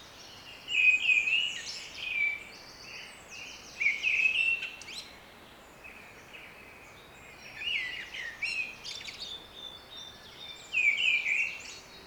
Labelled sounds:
Mistle Thrush (Turdus viscivorus)
- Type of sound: song